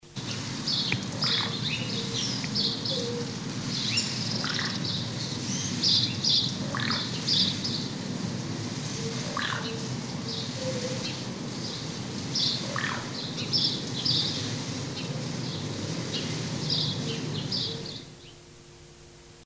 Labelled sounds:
Croaking Ground Dove (Columbina cruziana)
- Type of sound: song
- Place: Lima: Lima city, Peru
- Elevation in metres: 50
- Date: 1983-08-02